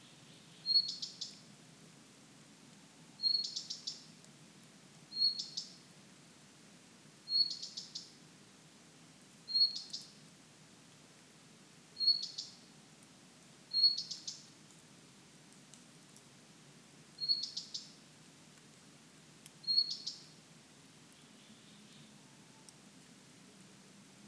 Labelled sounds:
Common Redstart (Phoenicurus phoenicurus)
- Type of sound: call